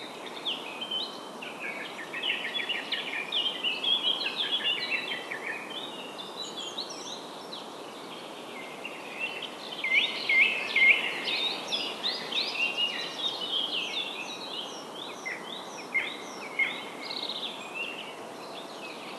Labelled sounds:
Song Thrush (Turdus philomelos)
- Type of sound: song